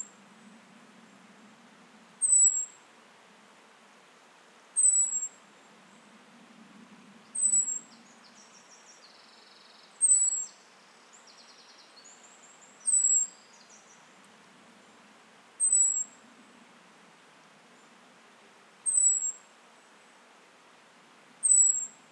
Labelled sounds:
European Robin (Erithacus rubecula)
- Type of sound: alarm call